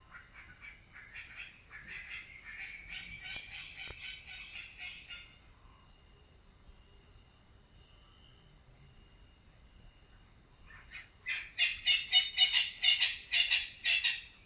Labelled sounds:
Hildebrandt's Spurfowl (Pternistis hildebrandti)
- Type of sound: call
- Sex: female, male
- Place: Manyoni, Singida, Tanzania
- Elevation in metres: 1300
- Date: 2014-07-05 19:00
- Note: The recording starts with the sound of a pair duetting in the background, then a lone male responds in the foreground. At dusk with birds at roost